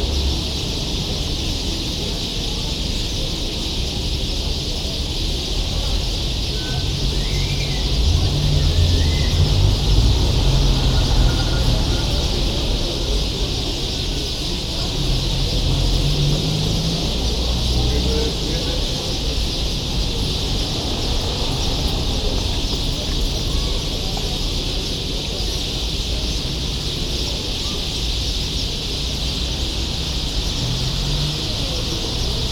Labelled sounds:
House Sparrow (Passer domesticus)
- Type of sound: song